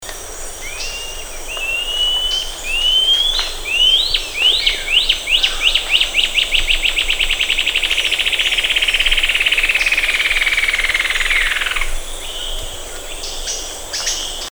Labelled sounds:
Cinereous Antshrike (Thamnomanes caesius)
- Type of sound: canto
- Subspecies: persimilis
- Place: Mata do Polo - MD, Porto Velho-RO, Rondônia, Brazil
- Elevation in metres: 120
- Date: 2015-10-26 16:30
- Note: habitat:Amazônia - Terra Firme; recorder:Sony PCM-M10; microphone:Sennheiser ME-066; volume setting:??; weather:Nublado